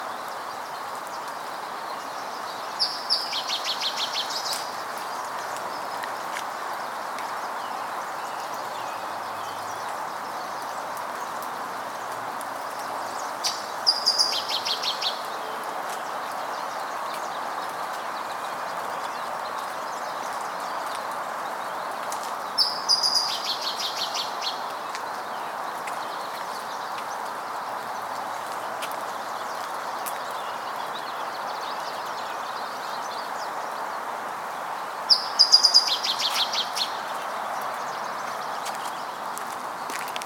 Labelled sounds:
California Towhee (Melozone crissalis)
- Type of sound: song
- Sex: male
- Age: adult
- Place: East Portal Park Sacramento, Sacramento County, California, United States
- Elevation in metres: 10
- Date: 2022-04-16 08:36
- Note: Same bird as in 0837 recording. Slightly odd song, with accelerating trill shorter than the second, lower pitched part (which is often omitted in this species)